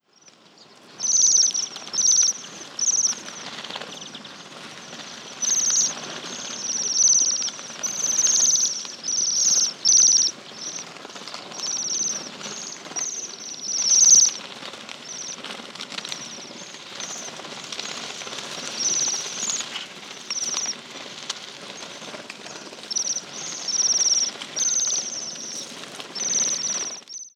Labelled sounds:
Bohemian Waxwing (Bombycilla garrulus)
- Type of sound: call, wing flutter
- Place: Umeå stad, Västerbottens län, Sweden
- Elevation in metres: 10
- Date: 2022-01-03 12:00